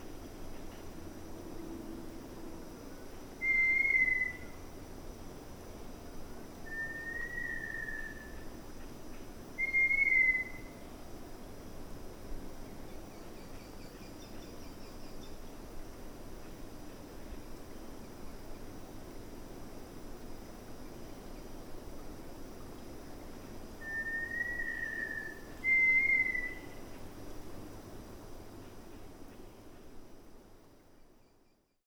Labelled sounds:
Little Tinamou (Crypturellus soui)
- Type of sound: song